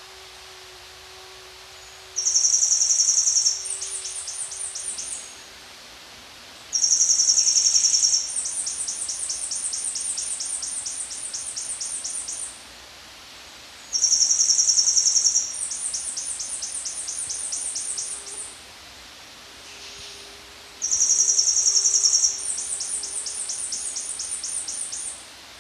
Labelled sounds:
Temminck's Seedeater (Sporophila falcirostris)
- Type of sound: song